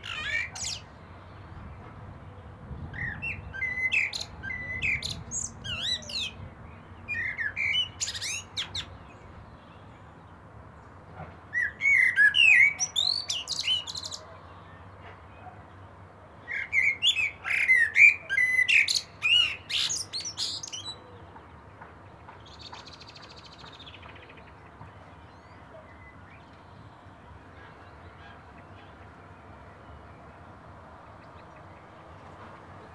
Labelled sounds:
Common Blackbird (Turdus merula)
- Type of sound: song